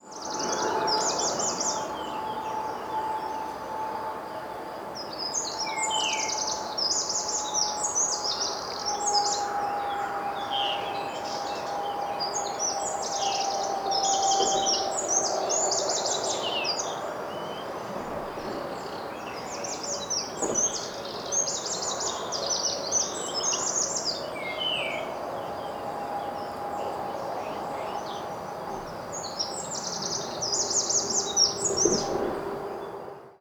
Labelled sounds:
Eurasian Wren (Troglodytes troglodytes)
- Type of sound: song
- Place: Ribeira da Assêca - Ponte São Domingos, Tavira, Faro, Portugal
- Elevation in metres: 10
- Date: 2022-07-11 06:44